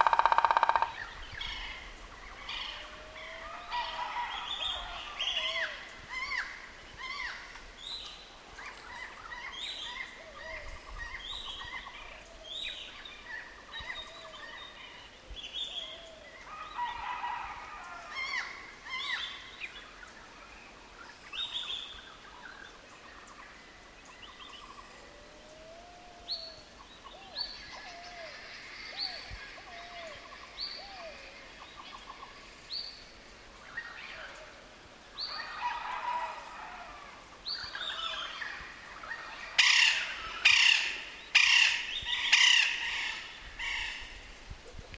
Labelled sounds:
West Indian Woodpecker (Melanerpes superciliaris)